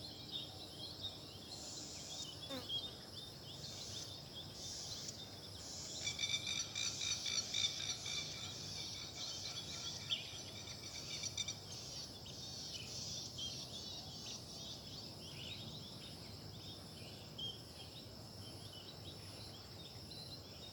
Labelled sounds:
Golden-headed Cisticola (Cisticola exilis)
- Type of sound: song